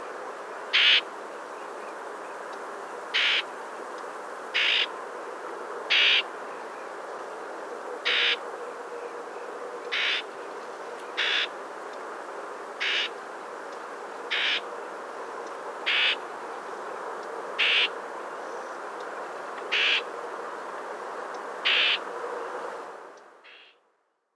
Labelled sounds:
Common Whitethroat (Curruca communis)
- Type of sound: call